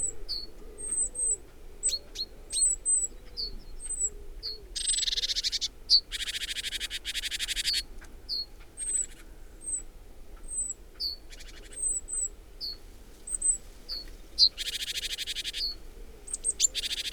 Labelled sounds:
Great Tit (Parus major)
- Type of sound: call